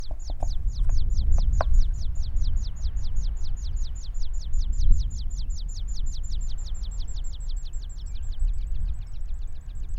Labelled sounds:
European Rock Pipit (Anthus petrosus)
- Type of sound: song
- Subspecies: petrosus
- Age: adult
- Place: Kilmichael Point, Ireland
- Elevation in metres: 10
- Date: 2021-05-26 10:00